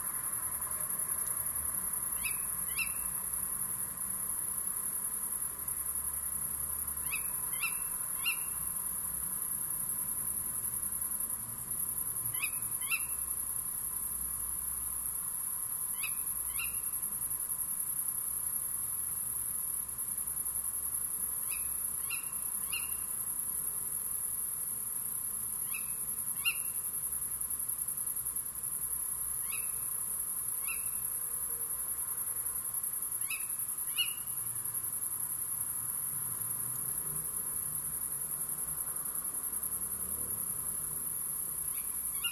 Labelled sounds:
Tawny Owl (Strix aluco)
- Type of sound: call